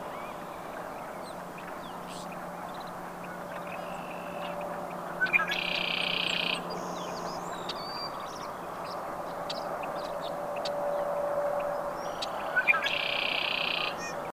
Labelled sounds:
Red-winged Blackbird (Agelaius phoeniceus)